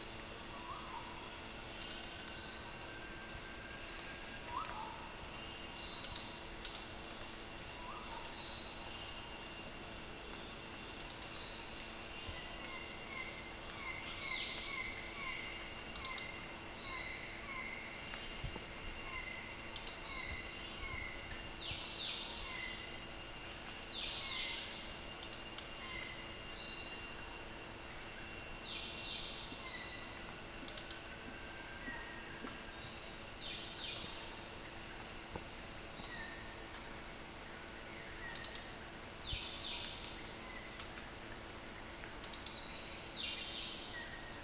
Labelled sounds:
Little Slaty Flycatcher (Ficedula basilanica)
- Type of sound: song